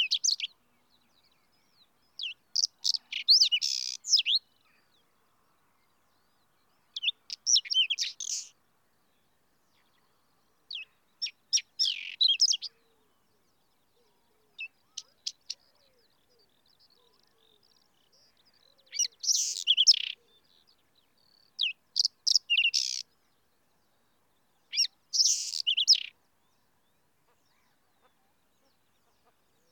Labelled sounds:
Whinchat (Saxicola rubetra)
- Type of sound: song